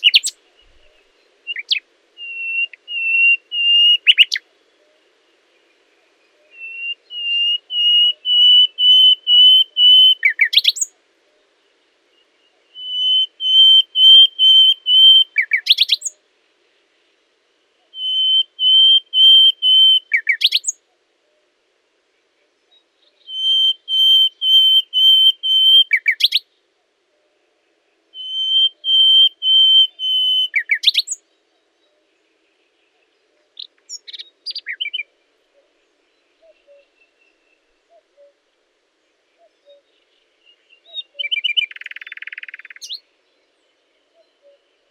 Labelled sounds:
Common Nightingale (Luscinia megarhynchos)
- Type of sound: song